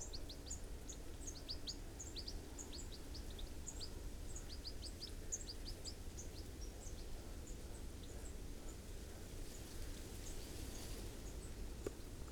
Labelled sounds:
European Goldfinch (Carduelis carduelis)